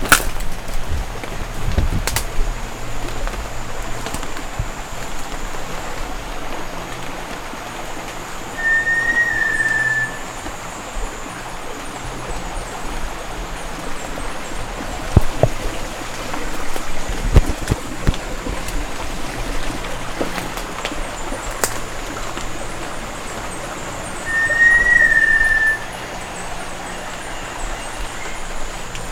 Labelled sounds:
Little Tinamou (Crypturellus soui)
- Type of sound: song